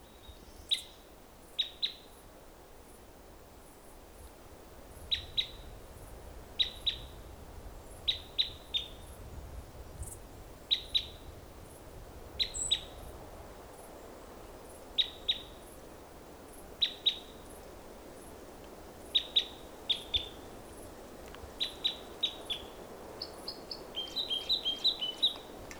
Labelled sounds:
Red Crossbill (Loxia curvirostra)
- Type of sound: call